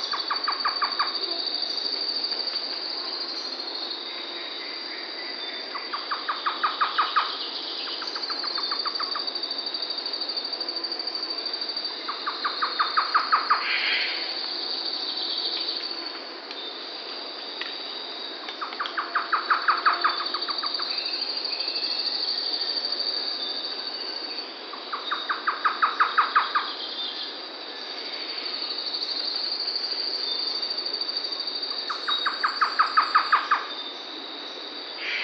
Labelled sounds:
Orange-breasted Trogon (Harpactes oreskios)
- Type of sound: song